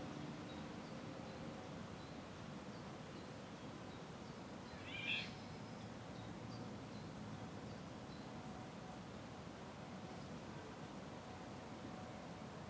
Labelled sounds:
Eurasian Golden Oriole (Oriolus oriolus)
- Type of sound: call